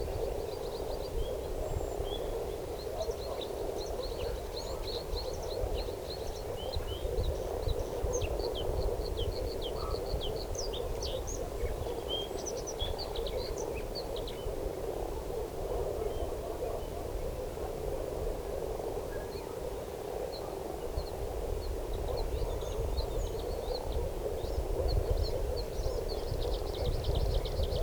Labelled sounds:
Bluethroat (Luscinia svecica)
- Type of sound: song